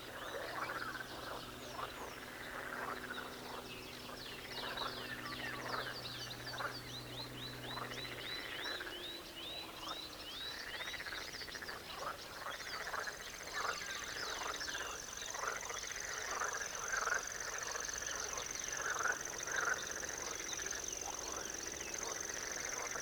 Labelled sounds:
Common Grasshopper Warbler (Locustella naevia)
- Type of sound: song